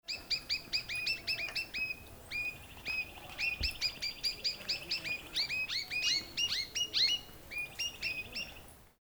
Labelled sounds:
Chinese Nuthatch (Sitta villosa)
- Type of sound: call, song
- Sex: female, male
- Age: adult
- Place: Beijing, Ying-Tao-Gou, China
- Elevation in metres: 100
- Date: 2022-12-21 9:00
- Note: the noisy coming from the Broadcast of the Park, I call the Park but seems doesn't work